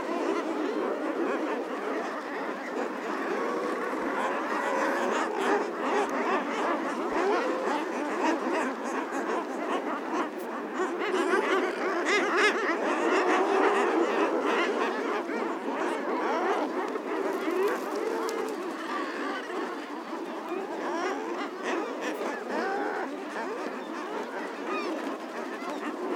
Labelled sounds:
Common Murre (Uria aalge)
- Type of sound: call